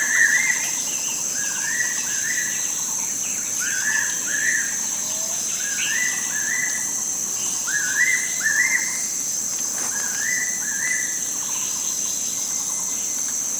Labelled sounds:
Fairy Pitta (Pitta nympha)
- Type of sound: song